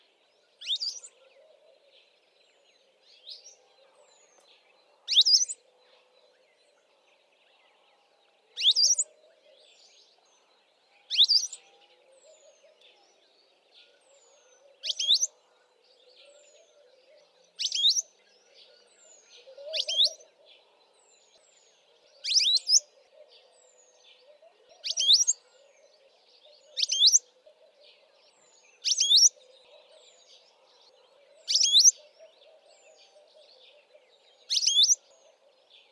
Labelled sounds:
Streaky-headed Seedeater (Crithagra gularis)
- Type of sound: call
- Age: adult
- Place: 12 Willeton Road (near Makhanda), Western District, Eastern Cape, South Africa
- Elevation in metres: 600
- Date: 2021-11-06 07:00
- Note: Bird calling the single note call from a bush in a suburban garden in the early morning in late spring